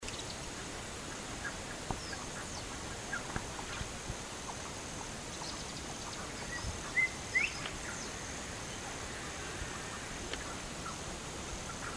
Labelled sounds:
Crested Bobwhite (Colinus cristatus)
- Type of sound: song
- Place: San Carlos Guaroa, Meta, Colombia
- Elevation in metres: 220
- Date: 2013-10-02 08:00